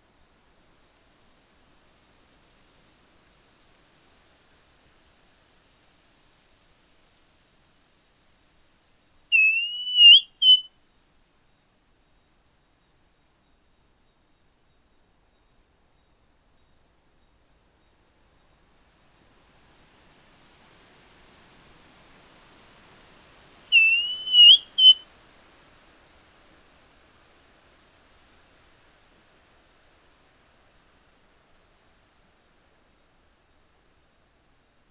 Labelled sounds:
Northern Schiffornis (Schiffornis veraepacis)
- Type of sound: song